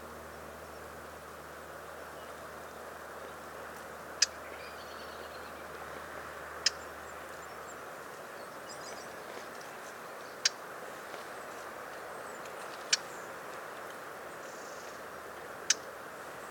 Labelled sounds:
Lesser Whitethroat (Curruca curruca)
- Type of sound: call